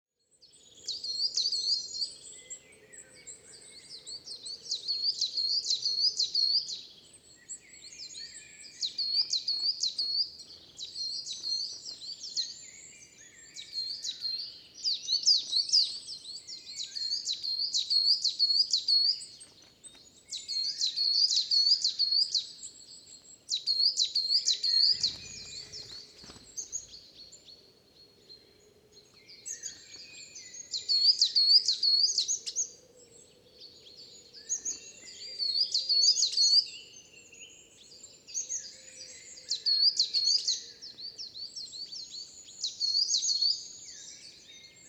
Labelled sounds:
Coal Tit (Periparus ater)
- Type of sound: song
- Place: Escouloubre, Aude, Occitanie, France
- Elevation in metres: 1700
- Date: 2024-02-18 07:35